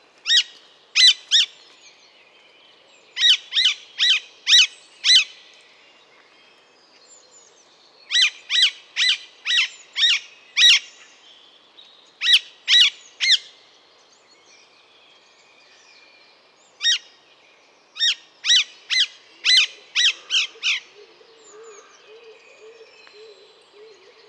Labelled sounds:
Alexandrine Parakeet (Psittacula eupatria)
- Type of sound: alarm call, call, flight call
- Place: Antony, Hauts-de-Seine, Île-de-France, France
- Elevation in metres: 60
- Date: 2021-03-14 07:30